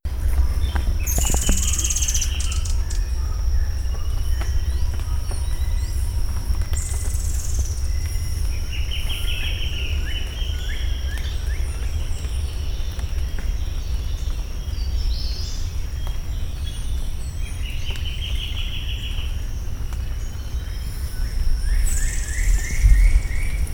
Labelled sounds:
Rufous-tailed Hummingbird (Amazilia tzacatl)
- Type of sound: song
- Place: Old Gamboa Road, Panama Province, Panama
- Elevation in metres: 90
- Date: 2017-11-08 06:16
- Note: Songs at 0:00 and 0:20